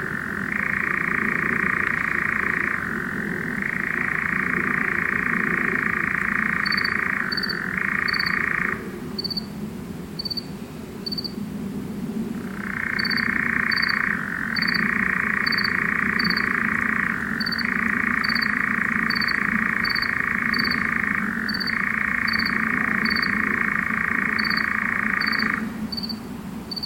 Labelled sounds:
European Nightjar (Caprimulgus europaeus)
- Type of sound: song